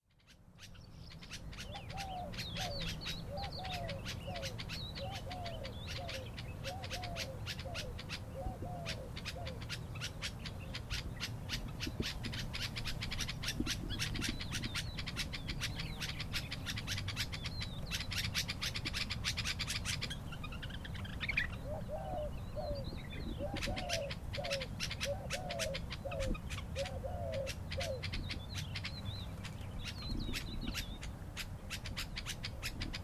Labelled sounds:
White-eared Bulbul (Pycnonotus leucotis)
- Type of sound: alarm call, call
- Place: Lulu Island, Abu Dhabi, United Arab Emirates
- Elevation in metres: 0
- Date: 2018-05-04 08:30
- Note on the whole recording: Two agitated birds in dense mesquite scrub. Also Collared Dove, Crested Lark